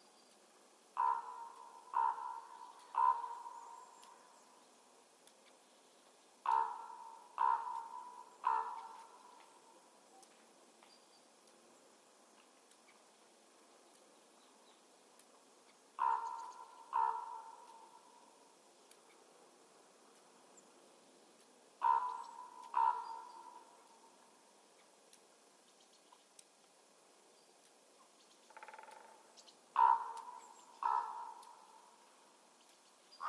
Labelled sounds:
Northern Raven (Corvus corax)
- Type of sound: call